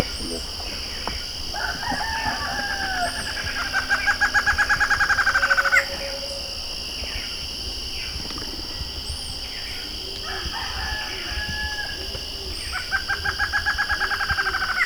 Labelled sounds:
Lined Antshrike (Thamnophilus tenuepunctatus)
- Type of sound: song
- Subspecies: berlepschi
- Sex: female, male
- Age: adult
- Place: Plataforma, San Martin, Peru
- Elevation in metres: 1600
- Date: 2022-11-09 07:00